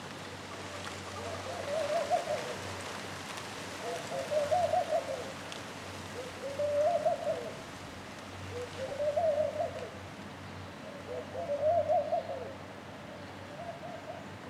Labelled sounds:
Laughing Dove (Spilopelia senegalensis)
- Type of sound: song
- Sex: male
- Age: adult
- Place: Dahab, South Sinai Governorate, resorts and village W of lagoon, Egypt
- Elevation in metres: 10
- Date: 2024-03-05 06:13